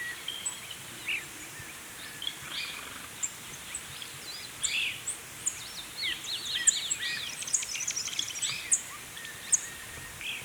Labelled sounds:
Black Flowerpiercer (Diglossa humeralis)
- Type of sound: song